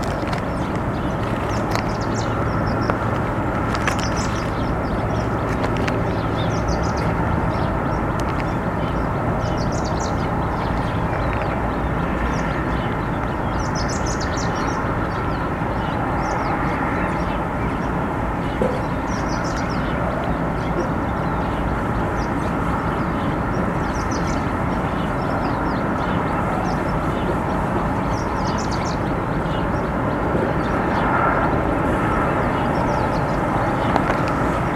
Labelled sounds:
Grey-breasted Prinia (Prinia hodgsonii)
- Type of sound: song